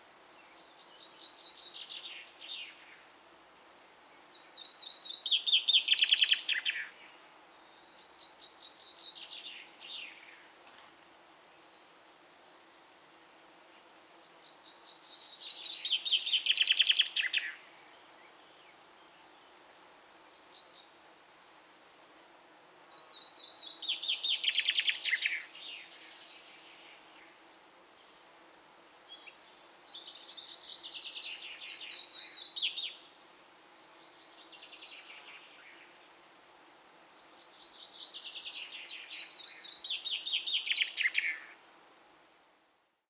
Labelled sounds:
Common Chaffinch (Fringilla coelebs)
- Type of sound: song